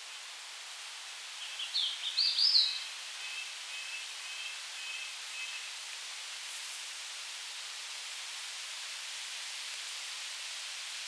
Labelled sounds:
Hooded Warbler (Setophaga citrina)